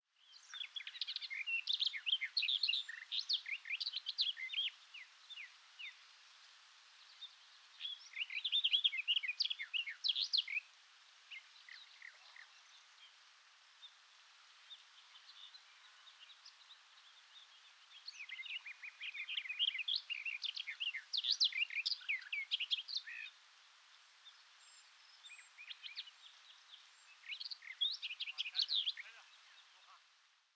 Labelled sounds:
Barred Warbler (Curruca nisoria)
- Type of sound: song
- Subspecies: merzbacheri
- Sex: male
- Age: adult
- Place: Rŭshan, Rushon, Gorno-Badakhshan Autonomous Province, Tajikistan
- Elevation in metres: 2000
- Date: 2022-06-19 08:00